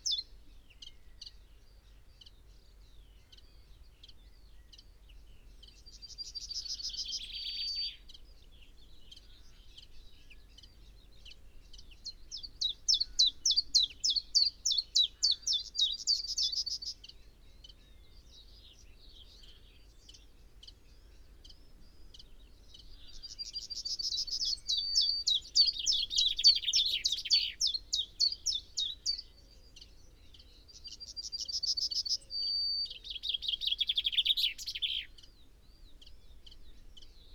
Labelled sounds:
Common Chiffchaff (Phylloscopus collybita)